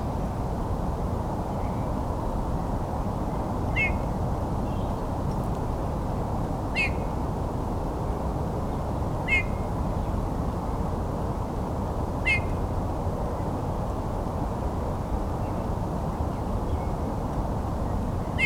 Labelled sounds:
Eurasian Bullfinch (Pyrrhula pyrrhula)